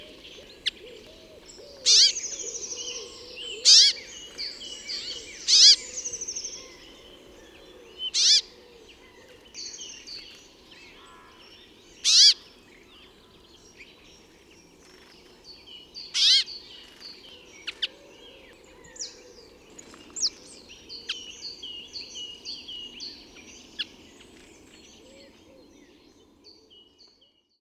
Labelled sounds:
Brambling (Fringilla montifringilla)
- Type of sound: call, flight call
- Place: Massingy-lès-Vitteaux, Côte-d'Or, Bourgogne-Franche-Comté, France
- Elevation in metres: 500
- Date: 2019-02-20 07:40